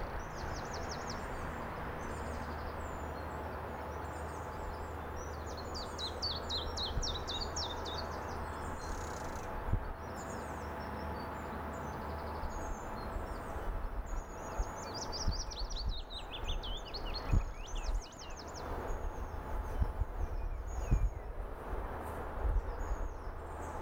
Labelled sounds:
Willow Warbler (Phylloscopus trochilus)
- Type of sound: song